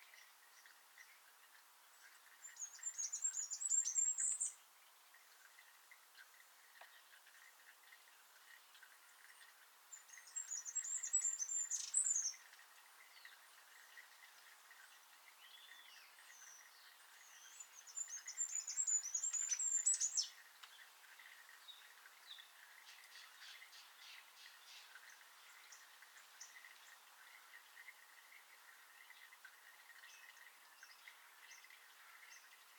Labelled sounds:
Goldcrest (Regulus regulus)
- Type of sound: song